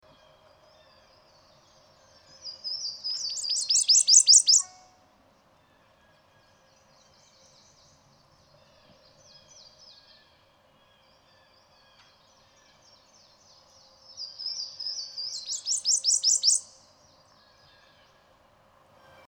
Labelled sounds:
Prothonotary Warbler (Protonotaria citrea)
- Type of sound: song
- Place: Holly Springs, Marshall County, Mississippi, United States
- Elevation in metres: 120
- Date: 2016-04-01 07:30
- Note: Singing from small stand of cypress in a spring fed lake